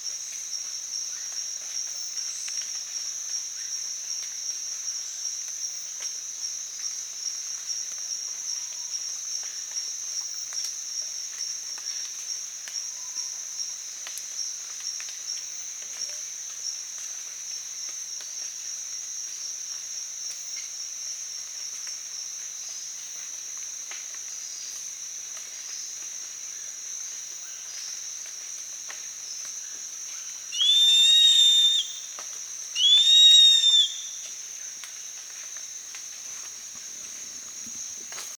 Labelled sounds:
Mantled Hawk (Pseudastur polionotus)
- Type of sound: song